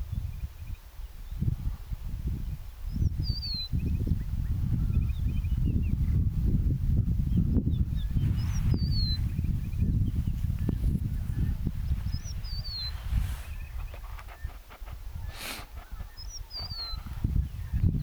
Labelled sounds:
Rufous-naped Lark (Mirafra africana)
- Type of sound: call